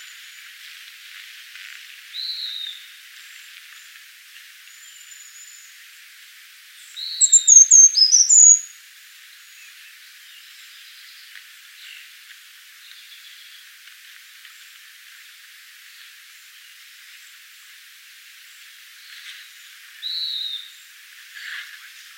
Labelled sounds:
Brown Creeper (Certhia americana)
- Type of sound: song